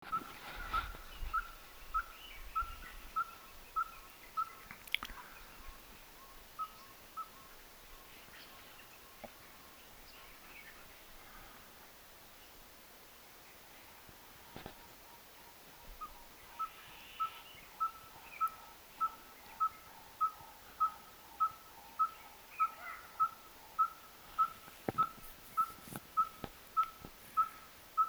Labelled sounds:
Yellow-fronted Tinkerbird (Pogoniulus chrysoconus)
- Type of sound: call
- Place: Bush near vlei, Lajuma Research Centre, Limpopo, South Africa
- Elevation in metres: 1300
- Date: 2019-08-16 09:00